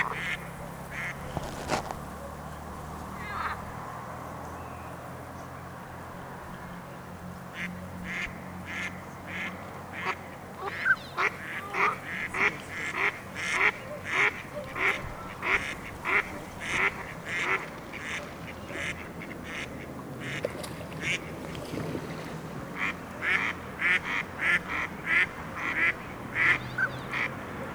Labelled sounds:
Northern Pintail (Anas acuta)
- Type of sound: call